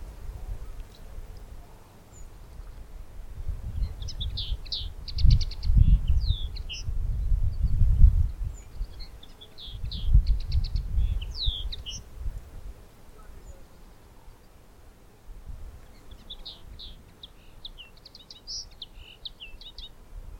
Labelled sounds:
Common Linnet (Linaria cannabina)
- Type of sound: song
- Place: Canion Uvac, Municipality of Sjenica (near Družiniće), Serbia
- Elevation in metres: 1000
- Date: 2019-07-01 10:30